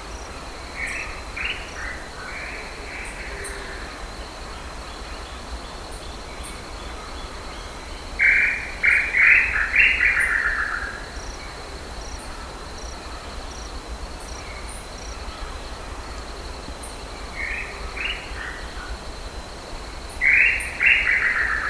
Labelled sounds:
Tataupa Tinamou (Crypturellus tataupa)
- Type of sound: song